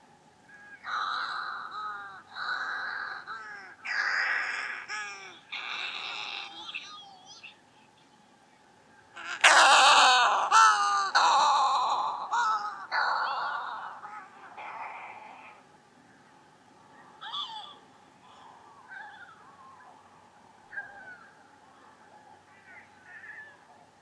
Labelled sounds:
Balearic Shearwater (Puffinus mauretanicus)
- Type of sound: call, song
- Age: adult
- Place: Dragonera, Illes Balears, Illes Balears, Spain
- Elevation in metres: 140
- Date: 2021-04-23 06:00